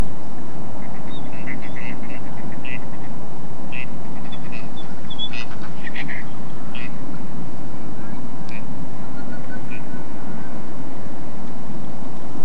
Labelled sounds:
Gadwall (Mareca strepera)
- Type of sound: nocturnal flight call
- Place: Ballyvoge, Cork, County Cork, Ireland
- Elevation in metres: 50
- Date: 2021-10-20 04:00